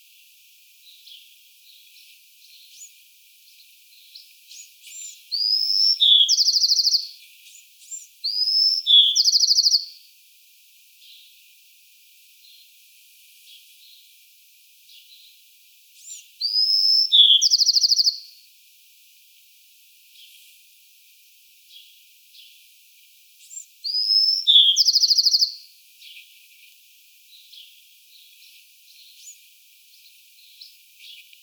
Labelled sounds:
Bewick's Wren (Thryomanes bewickii)
- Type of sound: song